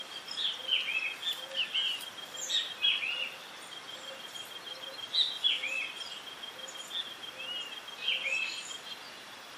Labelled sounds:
Great Kiskadee (Pitangus sulphuratus)
- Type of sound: song
- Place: Itauçu, Fazenda Serrinha-Goiás, Brazil
- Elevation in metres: 850
- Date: 2022-07-07 8:03